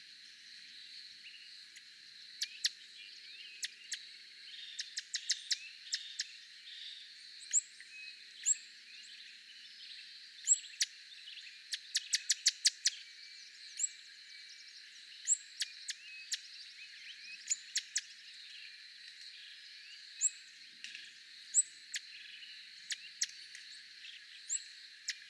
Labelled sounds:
Stripe-headed Sparrow (Peucaea ruficauda)
- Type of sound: call